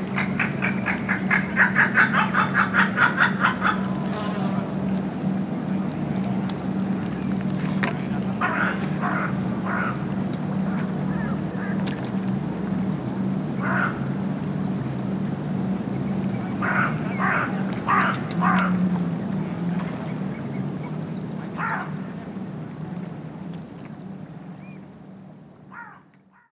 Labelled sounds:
Carrion Crow (Corvus corone)
- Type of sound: call
- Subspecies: corone
- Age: adult
- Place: Touza das Aceñas, O Carreirón, Arousa, Pontevedra, Galicia, Spain
- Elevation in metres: 0
- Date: 2020-08-25 13:30